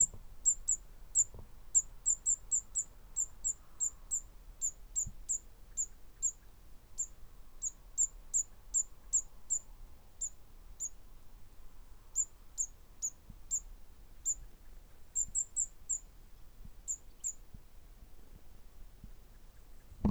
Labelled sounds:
Goldcrest (Regulus regulus)
- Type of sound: call
- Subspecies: inermis
- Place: Caldeira de Guilherme Moniz, Angra do Heroísmo, Azores, Portugal
- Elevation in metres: 480
- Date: 2022-10-27 18:30